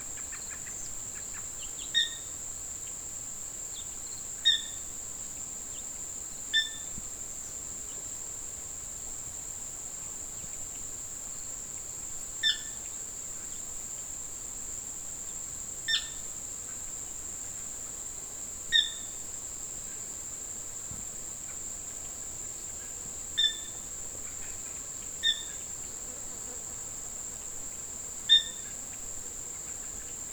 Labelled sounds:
Sora (Porzana carolina)
- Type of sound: call